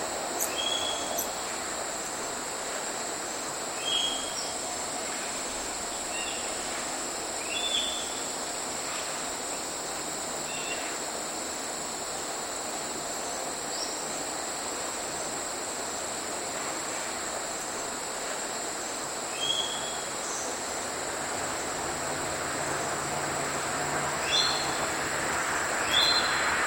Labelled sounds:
Blyth's Hawk-Eagle (Nisaetus alboniger)
- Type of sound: call
- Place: Rafflesia Information Centre, Crocker Range, Sabah, Borneo, Malaysia
- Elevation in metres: 1400
- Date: 2013-08-15 09:30
- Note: A bird seen soaring a while earlier could be this bird